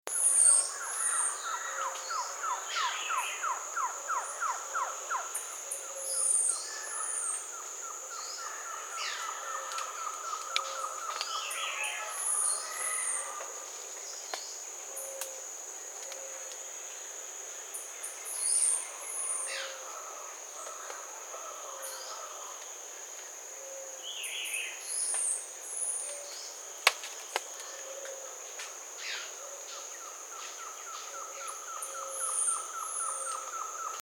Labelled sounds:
Pectoral Sparrow (Arremon taciturnus)
- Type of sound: song
- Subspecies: taciturnus
- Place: Rio Caura south of Maripa, Bolivar, Venezuela
- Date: 2007-01-06 9:30